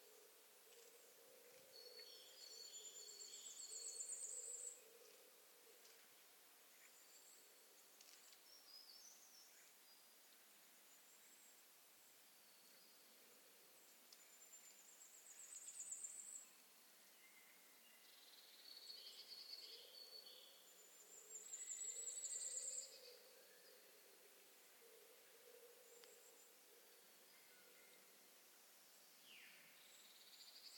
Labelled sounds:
Common Firecrest (Regulus ignicapilla)
- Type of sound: song
- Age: adult
- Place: La Porte-du-Der, Haute-Marne, Grand Est, France
- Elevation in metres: 160
- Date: 2021-04-18 11:00
- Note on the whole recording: Filtre passe-haut. Forêt, spécimen en hauteur, se déplçant dans les branches. Temps nuageux